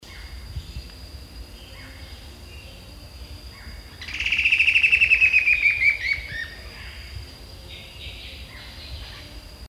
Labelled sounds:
Plain-brown Woodcreeper (Dendrocincla fuliginosa)
- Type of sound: song
- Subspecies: lafresnayei
- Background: Micrastur ruficollis (song), Psittacara wagleri (call), Turdus flavipes (call)
- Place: Magdalena: San Lorenzo ridge, Sierra Nevada de Santa Marta, Colombia
- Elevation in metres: 1775
- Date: 2007-02-11 18:10
- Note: Humid forest. Krabbe (2008) cut 2. Tape reference: B 359